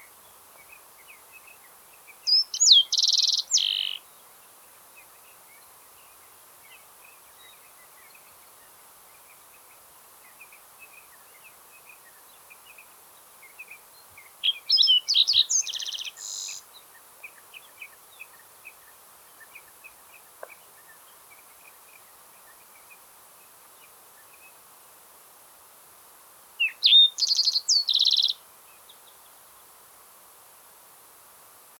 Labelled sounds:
Green-tailed Towhee (Pipilo chlorurus)
- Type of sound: song